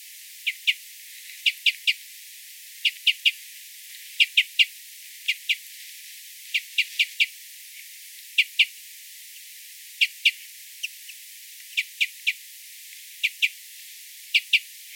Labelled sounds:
Red Crossbill (Loxia curvirostra)
- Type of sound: call
- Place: Arette, Pyrénées-Atlantiques, Aquitaine, France
- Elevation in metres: 1800
- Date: 2015-01-06 13:00